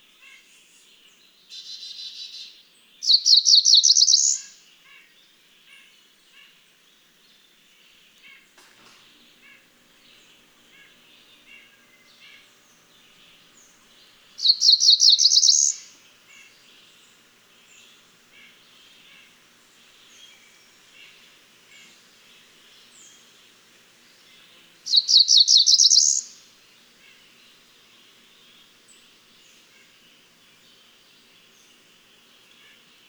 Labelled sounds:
Cerulean Warbler (Setophaga cerulea)
- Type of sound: song